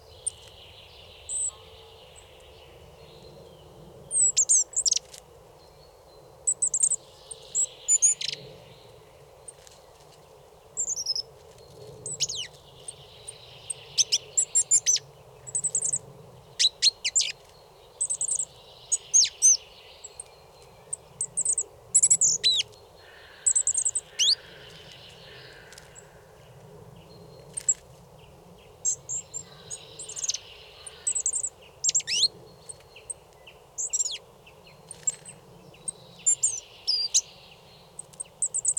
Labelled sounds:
Goldcrest (Regulus regulus)